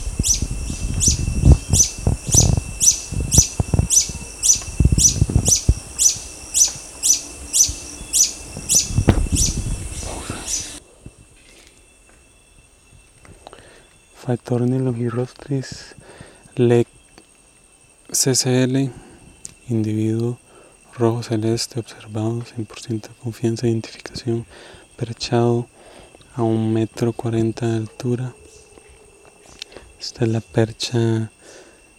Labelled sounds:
Long-billed Hermit (Phaethornis longirostris)
- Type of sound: song